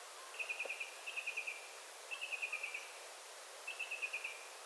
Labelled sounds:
Moustached Tinkerbird (Pogoniulus leucomystax)
- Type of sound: call
- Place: Dibililo camp, Mafwemiro forest, Mpwapwa, Dodoma Region, Tanzania
- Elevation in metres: 1972
- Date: 2019-06-03 17:59